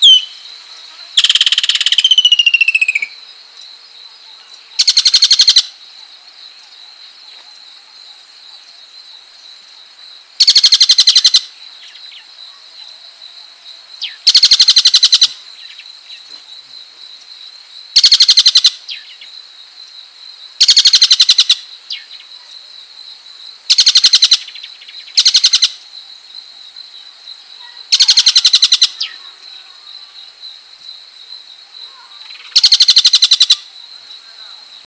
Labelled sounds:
Grey-headed Kingfisher (Halcyon leucocephala)
- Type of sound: call